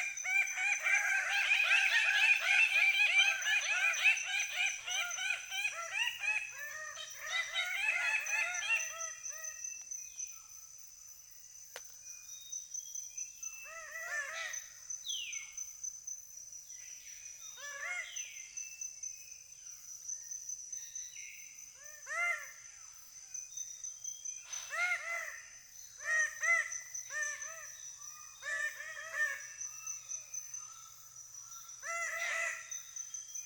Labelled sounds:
Red Bird-of-paradise (Paradisaea rubra)
- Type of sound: song